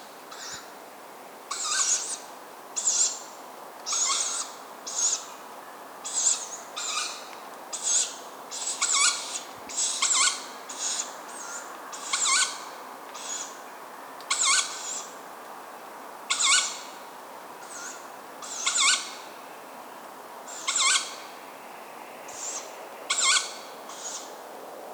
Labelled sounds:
Tawny Owl (Strix aluco)
- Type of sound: begging call